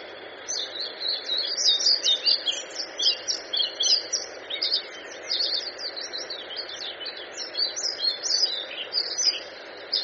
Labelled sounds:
European Pied Flycatcher (Ficedula hypoleuca)
- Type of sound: song